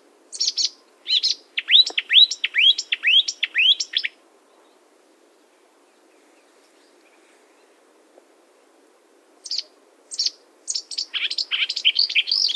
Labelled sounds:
Marsh Warbler (Acrocephalus palustris)
- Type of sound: song